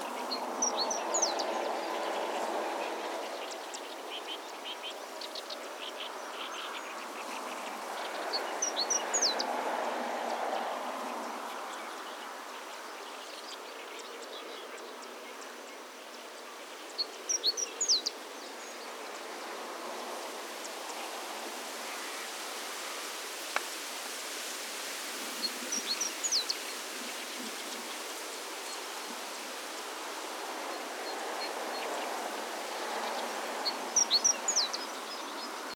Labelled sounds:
Japanese Reed Bunting (Emberiza yessoensis)
- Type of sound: song